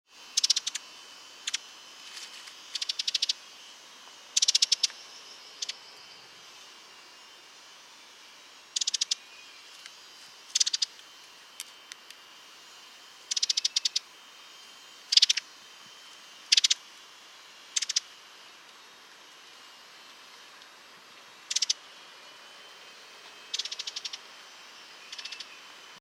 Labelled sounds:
White-breasted Wood Wren (Henicorhina leucosticta)